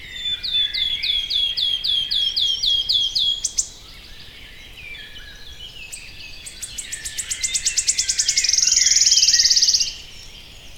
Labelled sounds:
Wood Warbler (Phylloscopus sibilatrix)
- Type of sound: song